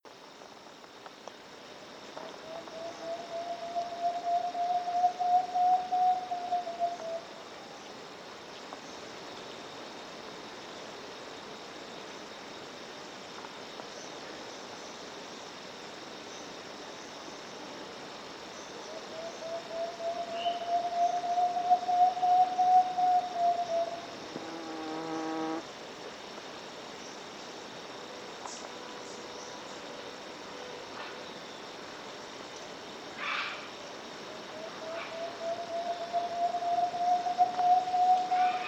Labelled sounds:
Plain-backed Antpitta (Grallaria haplonota)
- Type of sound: song
- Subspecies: chaplinae
- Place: Wildsumaco, 5km NW Guagua Sumaco, Napo, Ecuador
- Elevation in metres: 1400
- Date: 2011-02-16 7:30